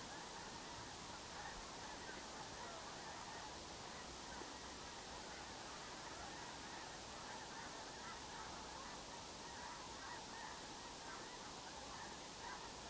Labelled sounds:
Snow Goose (Anser caerulescens)
- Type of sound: call